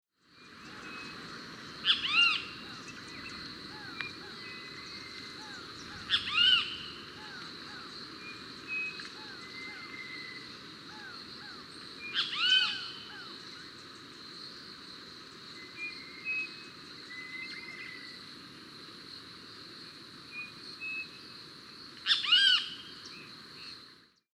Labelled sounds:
Great Kiskadee (Pitangus sulphuratus)
- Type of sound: call
- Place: Carara NP area, Puntarenas, Costa Rica
- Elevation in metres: 10
- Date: 2010-03-22 17:00